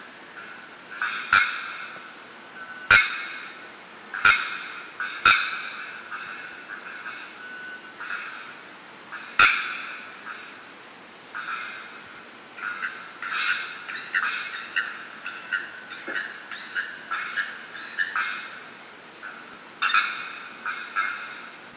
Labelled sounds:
Bearded Bellbird (Procnias averano)
- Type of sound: song
- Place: Upper escalera, Bolivar, Venezuela
- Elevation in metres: 1000
- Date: 2002-07-27 11:00
- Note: ID certainty 100%. (Archiv. tape 154 side B track 19 seq. B)